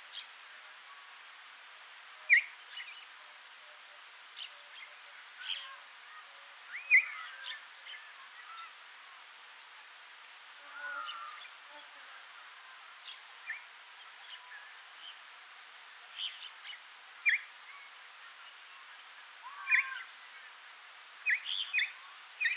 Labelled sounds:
Neumann's Starling (Onychognathus neumanni)
- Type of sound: call